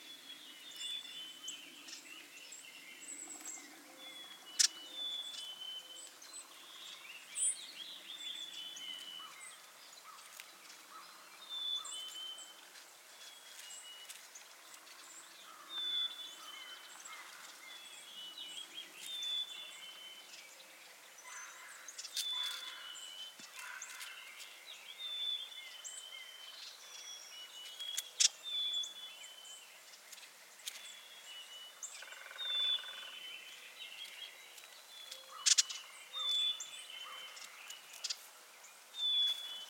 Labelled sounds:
Ruby-crowned Kinglet (Corthylio calendula)
- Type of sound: call